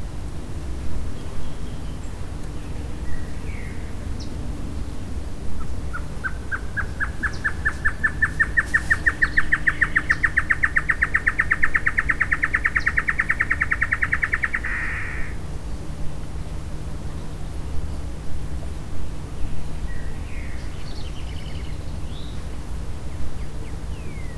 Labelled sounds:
Great Antshrike (Taraba major)
- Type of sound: song